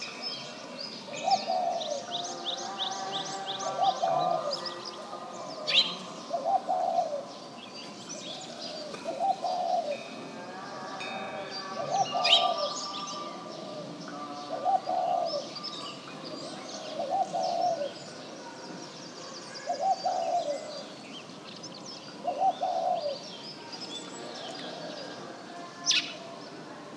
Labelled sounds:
Spotted Dove (Spilopelia chinensis)
- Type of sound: song
- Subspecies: chinensis
- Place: Xuanzhong Si (Temple), Jiaocheng, Shanxi Province, China
- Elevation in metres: 1000
- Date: 2017-05-15 11:00